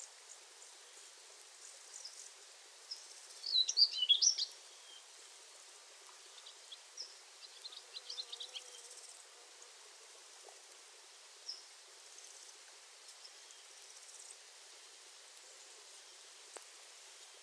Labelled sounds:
Common Whitethroat (Curruca communis)
- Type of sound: song